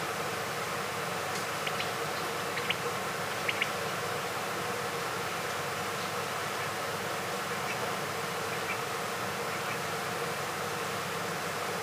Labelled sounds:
Common Quail (Coturnix coturnix)
- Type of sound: nocturnal flight call
- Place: Montpellier, Hérault, Occitanie, France
- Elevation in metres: 40
- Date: 2022-08-04 05:30